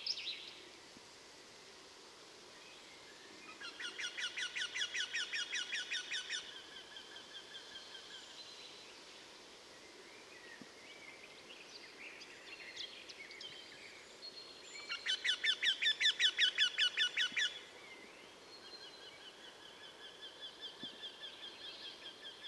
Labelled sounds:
Eurasian Wryneck (Jynx torquilla)
- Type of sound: song